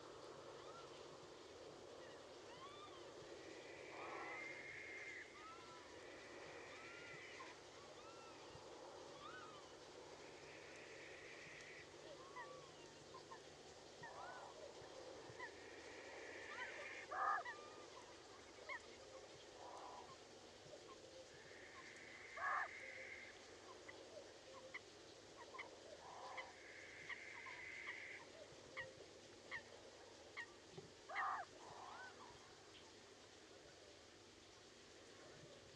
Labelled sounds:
Western Barn Owl (Tyto alba)
- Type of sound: call